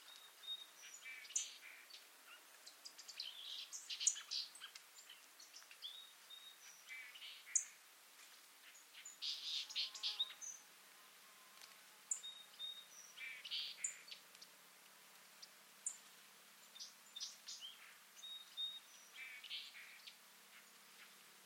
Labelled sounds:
Song Sparrow (Melospiza melodia)
- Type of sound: song